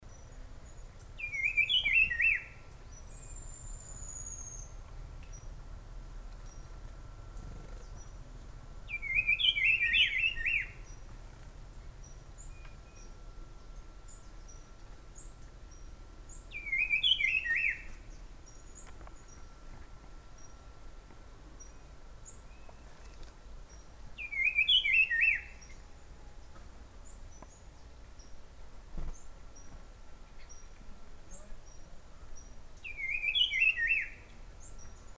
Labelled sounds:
Brown-cheeked Fulvetta (Alcippe poioicephala)
- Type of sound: song
- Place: Baan Songnok, Kaeng Krachan, Phetchaburi, Thailand
- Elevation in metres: 150
- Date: 2012-12-12 16:30